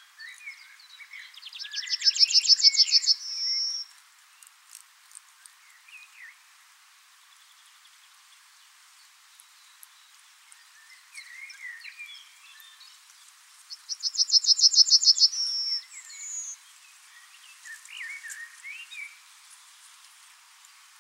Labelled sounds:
Yellowhammer (Emberiza citrinella)
- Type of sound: song